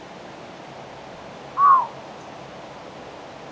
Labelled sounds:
Eurasian Bittern (Botaurus stellaris)
- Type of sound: nocturnal flight call
- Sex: male
- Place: Gmina Suchy Las (near Złotniki), Poznański, wielkopolskie, Poland
- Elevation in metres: 110
- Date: 2020-04-14 01:00